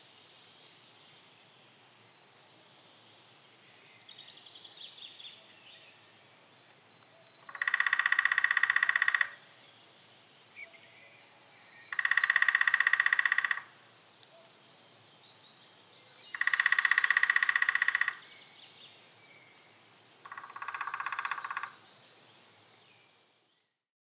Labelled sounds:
Lesser Spotted Woodpecker (Dryobates minor)
- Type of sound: drumming